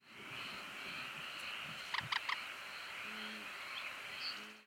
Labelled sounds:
Common Moorhen (Gallinula chloropus)
- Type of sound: flight call, nocturnal flight call
- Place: Marais de Remoules (Camargue), Arles, Bouches-du-Rhone, France
- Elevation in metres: 0
- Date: 2020-05-31 23:00